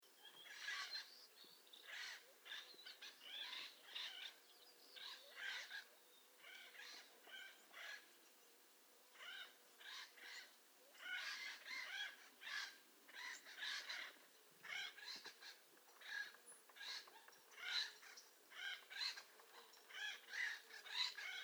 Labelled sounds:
Acorn Woodpecker (Melanerpes formicivorus)
- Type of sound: call
- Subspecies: formicivorus
- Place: Portal, Arizona, United States
- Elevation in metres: 1400
- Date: 2020-12-06 14:06